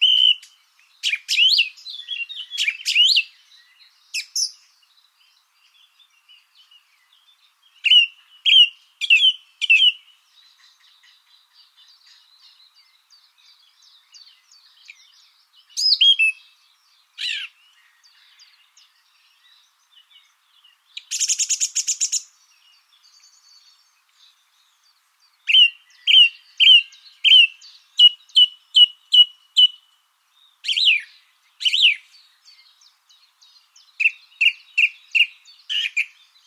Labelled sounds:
Song Thrush (Turdus philomelos)
- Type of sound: song